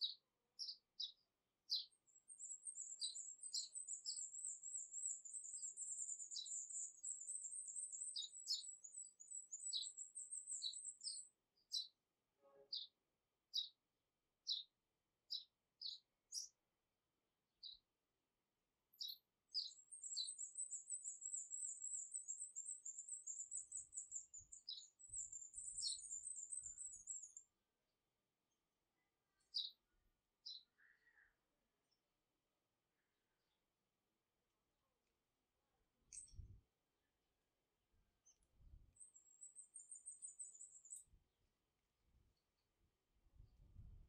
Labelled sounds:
Western Spindalis (Spindalis zena)
- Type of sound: song